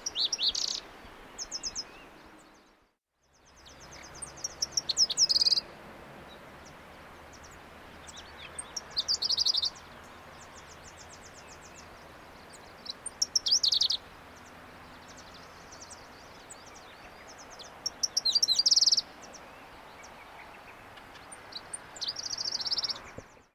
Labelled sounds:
Yellow-streaked Warbler (Phylloscopus armandii)
- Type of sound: song